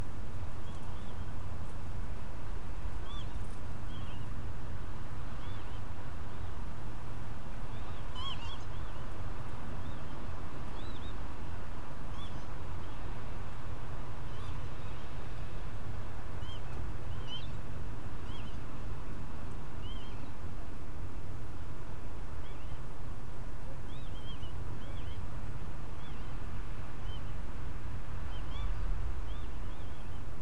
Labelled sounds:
Northern Lapwing (Vanellus vanellus)
- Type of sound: nocturnal flight call
- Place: Carolles, Manche, Normandie, France
- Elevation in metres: 70
- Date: 2022-10-10 22:30